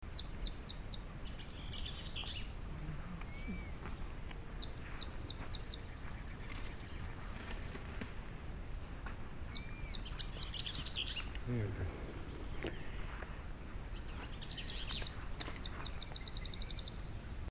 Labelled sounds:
Rufous-winged Sparrow (Peucaea carpalis)
- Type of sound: song
- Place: Guadalupe Canyon, Hidalgo County, New Mexico, United States
- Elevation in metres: 1400
- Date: 2016-08-06 10:00